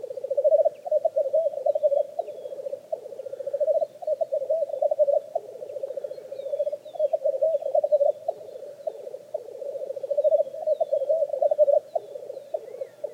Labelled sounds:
Black Grouse (Lyrurus tetrix)
- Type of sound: song